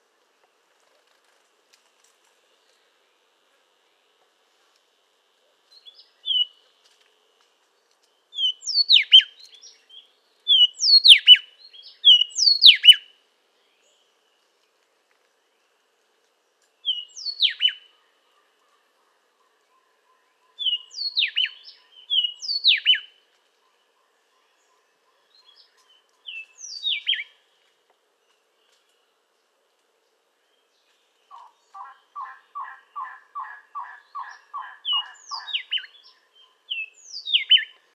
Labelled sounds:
Happy Wren (Pheugopedius felix)
- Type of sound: song